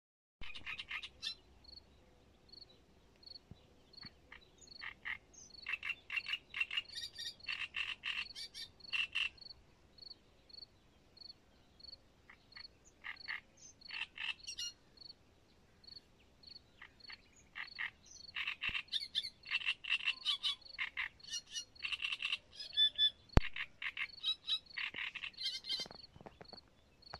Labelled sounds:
Great Reed Warbler (Acrocephalus arundinaceus)
- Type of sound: song
- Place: Beravci, Općina Velika Kopanica, Brodsko-posavska županija, Croatia
- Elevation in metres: 3
- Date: 2021-06-19 05:02